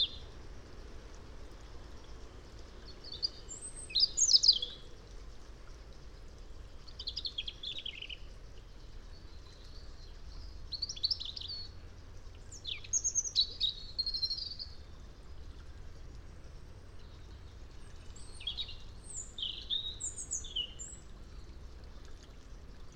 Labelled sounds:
European Robin (Erithacus rubecula)
- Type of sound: song